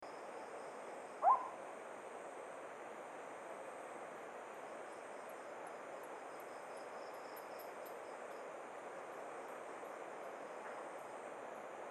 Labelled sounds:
Mentawai Scops Owl (Otus mentawi)
- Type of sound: call
- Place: North Siberut, Kepulauan Mentawai, West Sumatra, Indonesia
- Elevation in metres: 50
- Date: 2019-08-26 00:23